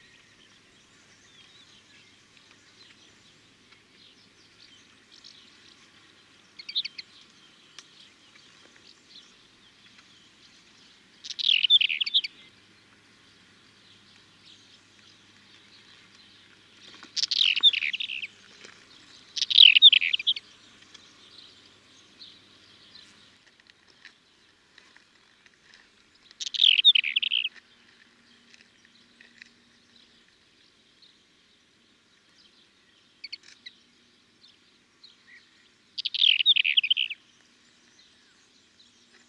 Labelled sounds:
Western Black-eared Wheatear (Oenanthe hispanica)
- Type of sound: song